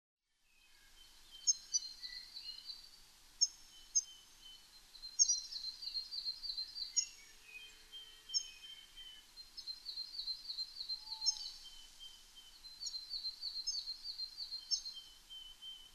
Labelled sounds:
Eversmann's Redstart (Phoenicurus erythronotus)
- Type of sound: call
- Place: Jeti-Öguz area, Kyrgyzstan
- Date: 2023-05-20 17:00